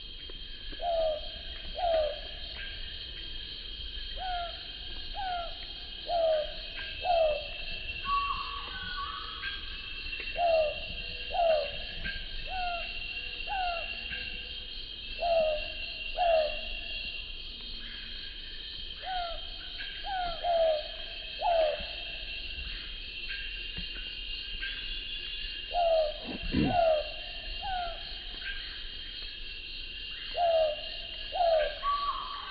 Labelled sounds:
Papuan Boobook (Ninox theomacha)
- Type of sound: song
- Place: Kota Waisai, Kabupaten Raja Ampat, Papua Barat, Indonesia
- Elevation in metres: 30
- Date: 2017-09-05 05:00